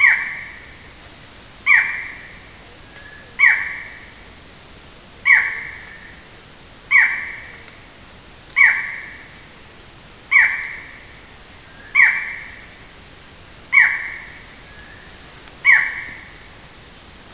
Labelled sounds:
Barred Forest Falcon (Micrastur ruficollis)
- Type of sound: call